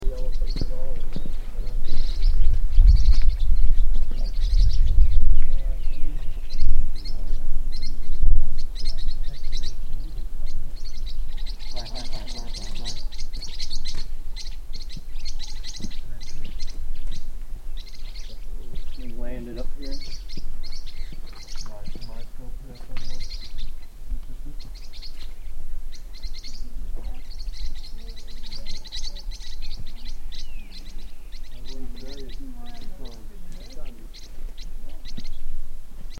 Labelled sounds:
Yellow-faced Parrotlet (Forpus xanthops)
- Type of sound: song
- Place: Bombax forest above Balsas, Amazonas, Peru
- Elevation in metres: 1500
- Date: 2008-10-27 09:50